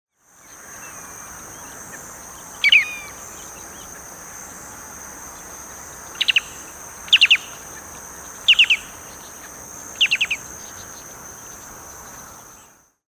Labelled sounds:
Short-billed Dowitcher (Limnodromus griseus)
- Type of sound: call, flight call
- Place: Gator Creek, Merritt Island NWR, Brevard County, Florida, United States
- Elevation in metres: 0
- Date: 2016-08-16 09:17
- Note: in flight except first call